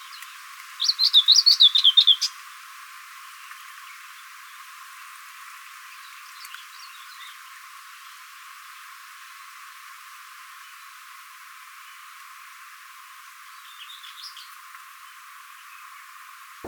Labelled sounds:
Common Whitethroat (Curruca communis)
- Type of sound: song